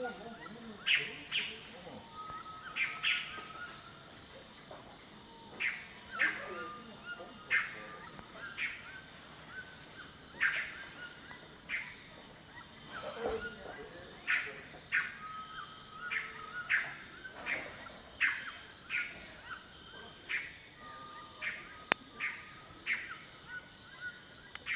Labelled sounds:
Red-rumped Cacique (Cacicus haemorrhous)
- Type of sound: alarm call